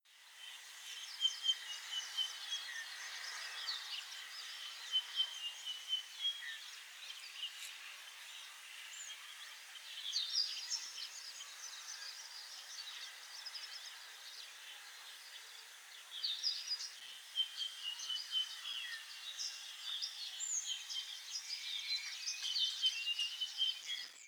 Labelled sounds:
Brown-throated Wattle-eye (Platysteira cyanea)
- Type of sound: song
- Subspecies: cyanea
- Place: Quartier Hippodrome, Yaoundé, Cameroon
- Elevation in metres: 700
- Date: 2014-08-31 18:00